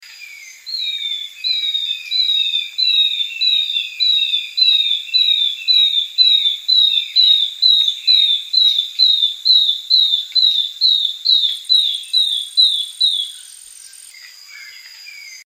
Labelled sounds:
Rufous-bellied Antwren (Isleria guttata)
- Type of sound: song
- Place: Junglaven Lodge, Amazonas, Venezuela
- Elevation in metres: 120
- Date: 2009-03-09